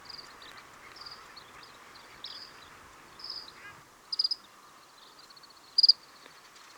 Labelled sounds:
Temminck's Stint (Calidris temminckii)
- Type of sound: flight call
- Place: Zavkhan, Uvs, Mongolia
- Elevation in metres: 1100
- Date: 2022-09-05 18:30